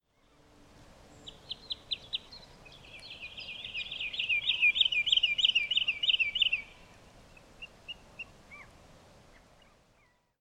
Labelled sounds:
Wood Sandpiper (Tringa glareola)
- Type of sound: song
- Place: Älgnäs, Skellefteå Municipality, Västerbottens län, Sweden
- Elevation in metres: 20
- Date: 2020-05-14 21:00